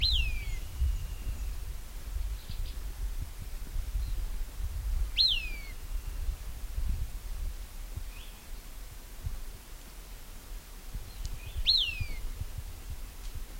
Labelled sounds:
Mountain Elaenia (Elaenia frantzii)
- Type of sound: song
- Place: Soatá, Alto Onzaga, Santander, Colombia
- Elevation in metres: 2500
- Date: 2005-10-02 7:27